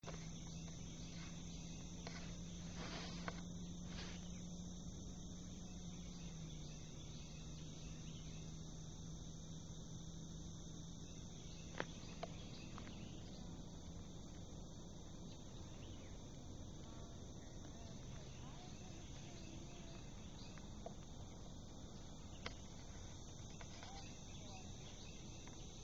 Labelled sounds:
White-eyed Vireo (Vireo griseus)
- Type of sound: song
- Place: Norman, Cleveland County, Oklahoma, United States
- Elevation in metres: 340
- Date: 2019-09-04 08:00
- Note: Recording underwent lowpass filter (5000 Hz, 48 dB). Did not see singing individual. Sex unknown